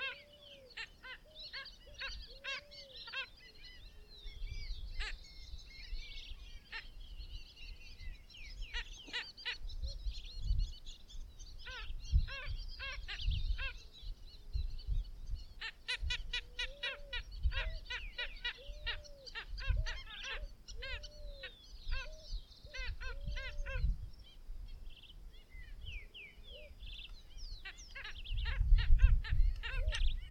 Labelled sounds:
Black Skimmer (Rynchops niger)
- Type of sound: song